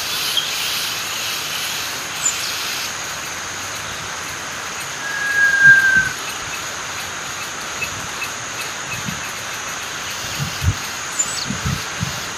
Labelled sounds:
Sunbittern (Eurypyga helias)
- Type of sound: song